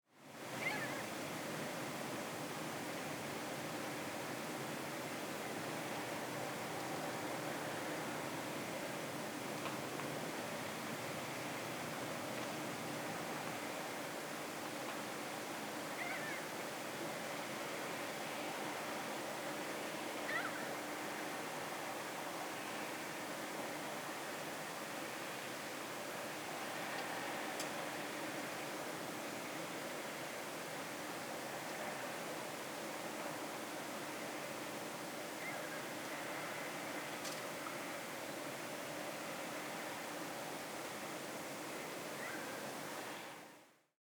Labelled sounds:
Mediterranean Gull (Ichthyaetus melanocephalus)
- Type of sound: nocturnal flight call
- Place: Cordes-sur-Ciel, Tarn, Occitanie, France
- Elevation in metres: 280
- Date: 2022-03-31 04:40